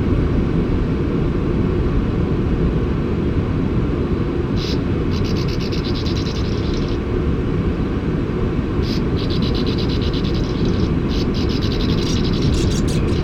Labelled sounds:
Sand Martin (Riparia riparia)